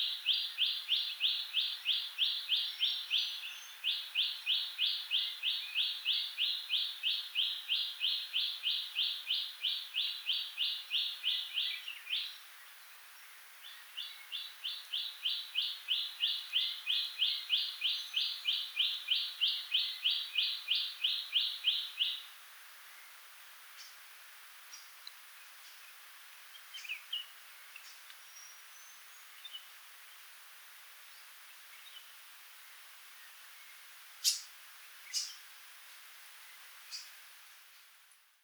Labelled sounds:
Little Spiderhunter (Arachnothera longirostra)